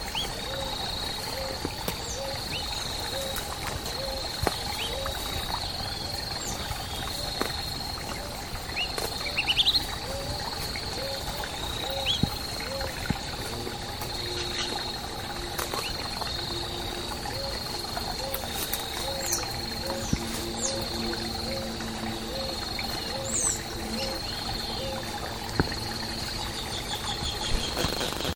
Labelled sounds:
Yellow-browed Tyrant (Satrapa icterophrys)
- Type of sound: call